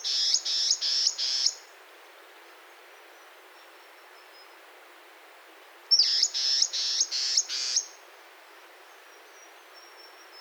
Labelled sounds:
Rufous-tailed Antbird (Drymophila genei)
- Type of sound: song